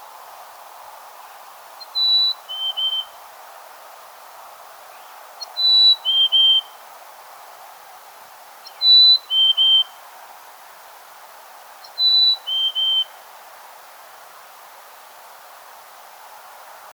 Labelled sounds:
Mountain Chickadee (Poecile gambeli)
- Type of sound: song